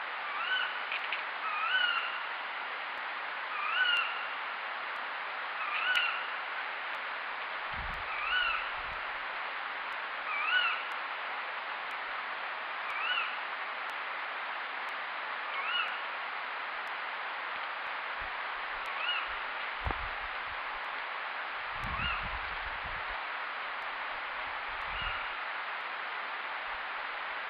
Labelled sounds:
Tawny Owl (Strix aluco)
- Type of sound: call
- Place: Vence (Chartreuse), France
- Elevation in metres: 750
- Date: 2009-10-03 04:20